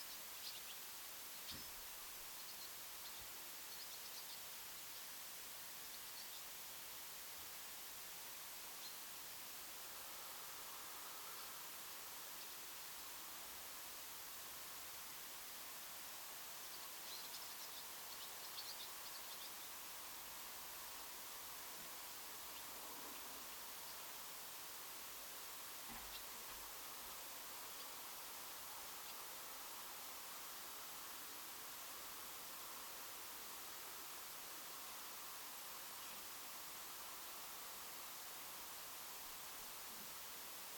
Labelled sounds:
Barn Swallow (Hirundo rustica)